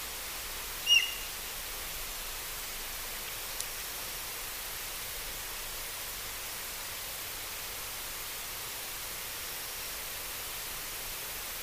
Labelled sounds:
Black-and-white Hawk-Eagle (Spizaetus melanoleucus)
- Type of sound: call
- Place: Itaiópolis, Itaiópolis, Santa Catarina, Brazil
- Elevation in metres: 950
- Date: 2024-02-25 08:44